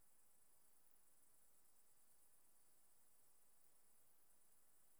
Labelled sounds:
Great Green Bush-cricket (Tettigonia viridissima)
- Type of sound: calling song
- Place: Andalusia, Granada, Mairena, Apartamentos El Cabo, Spain
- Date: 2022-07-07 22:10